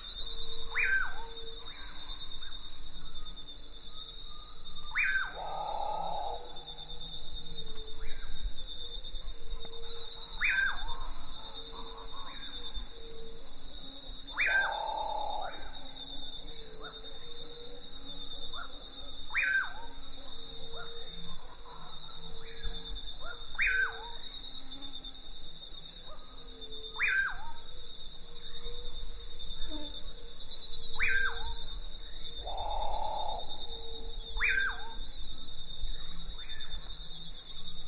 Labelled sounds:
Great Potoo (Nyctibius grandis)
- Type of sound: song